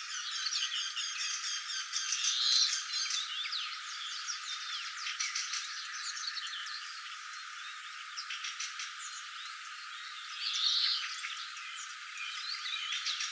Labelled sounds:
Eurasian Wryneck (Jynx torquilla)
- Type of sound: call